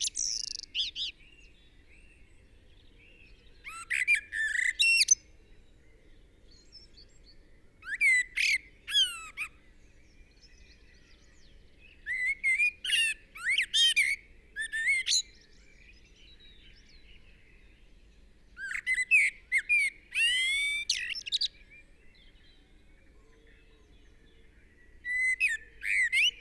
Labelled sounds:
Common Blackbird (Turdus merula)
- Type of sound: song